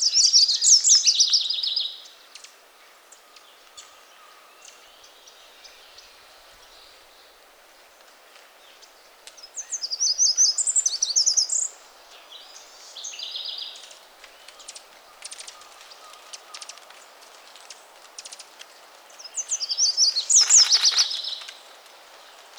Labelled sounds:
Red Warbler (Cardellina rubra)